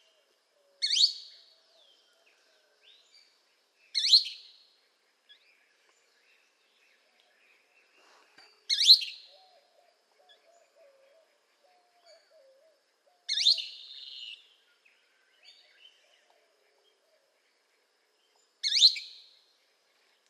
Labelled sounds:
Thick-billed Kingbird (Tyrannus crassirostris)
- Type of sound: call